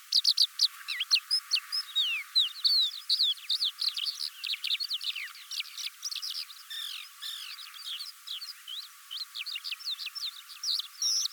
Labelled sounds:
White-winged Lark (Alauda leucoptera)
- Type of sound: song